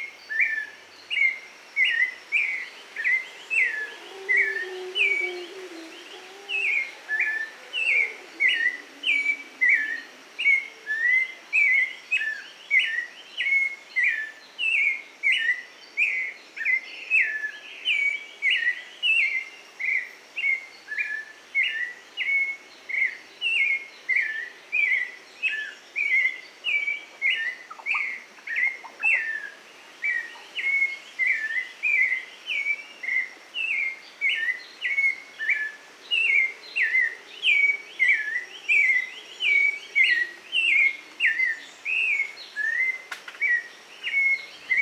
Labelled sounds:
Clay-colored Thrush (Turdus grayi)
- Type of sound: song